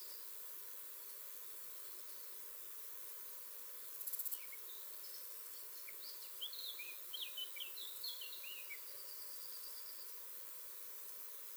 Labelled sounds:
Eurasian Blackcap (Sylvia atricapilla)
- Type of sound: song